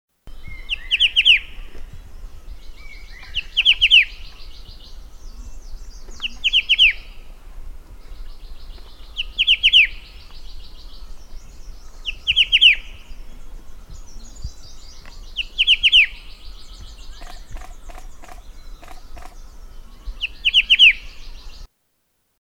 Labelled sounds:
Blyth's Shrike-babbler (Pteruthius aeralatus)
- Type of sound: song
- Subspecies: validirostris
- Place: Eaglenest Wildlife Sanctuary, Arunachal Pradesh, India
- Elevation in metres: 2100